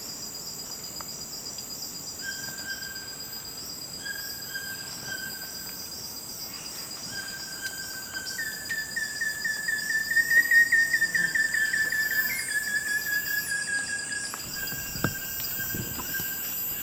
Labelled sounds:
Rufous-fronted Antthrush (Formicarius rufifrons)
- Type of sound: song